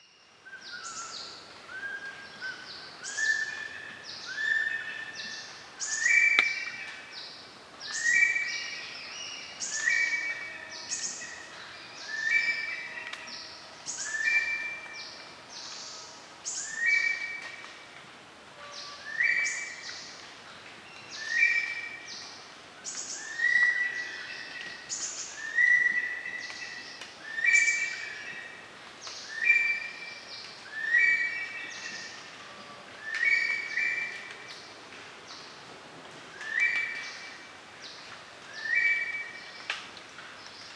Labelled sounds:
Changeable Hawk-Eagle (Nisaetus cirrhatus)
- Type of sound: call
- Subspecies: limnaeetus
- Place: Chitwan National Park, Narayani, Central Region, Nepal
- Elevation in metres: 190
- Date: 2012-03-30 08:30